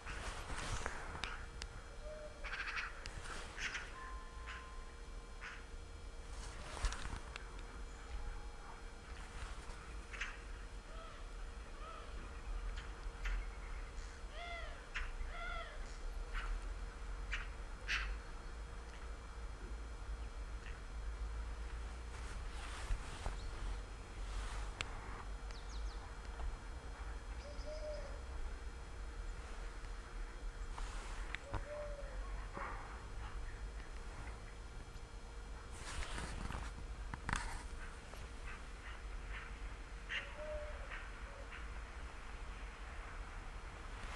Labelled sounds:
Eurasian Magpie (Pica pica)
- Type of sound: call